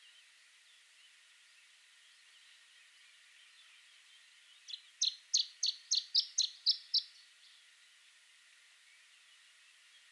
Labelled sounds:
Canary Islands Chiffchaff (Phylloscopus canariensis)
- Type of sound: song